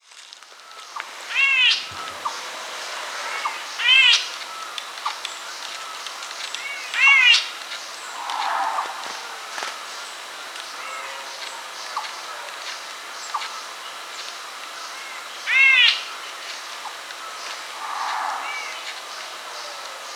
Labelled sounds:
Grey-eyed Bulbul (Iole propinqua)
- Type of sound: call
- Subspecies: propinqua
- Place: Huay Laeng Royal Project, Wiang Kaen District, Chiang Rai, Thailand
- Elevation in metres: 1040
- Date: 2023-02-18 18:04